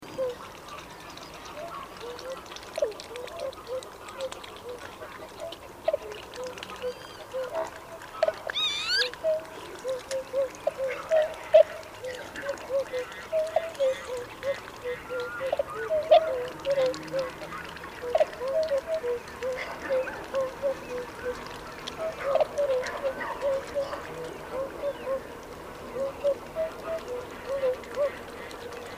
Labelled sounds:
Tundra Swan (Cygnus columbianus)
- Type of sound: call
- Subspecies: bewickii
- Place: Modlin - Estuary of Narew and Wkra Rivers, Poland
- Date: 2011-03-12 9:00
- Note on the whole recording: call - scared like before taking off by 5 birds in wintering/passage flock